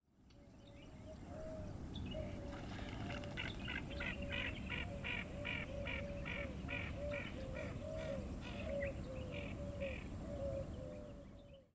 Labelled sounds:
Ferruginous Duck (Aythya nyroca)
- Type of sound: flight call
- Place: Lulu Island, Abu Dhabi, United Arab Emirates
- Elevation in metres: 0
- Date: 2020-10-31 08:00